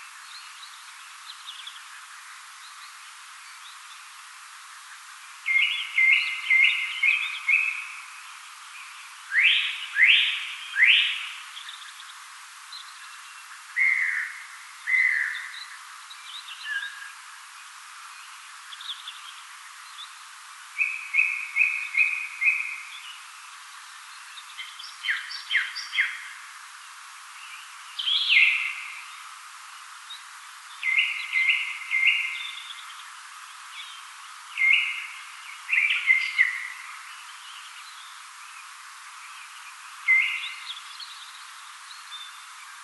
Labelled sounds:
Song Thrush (Turdus philomelos)
- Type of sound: song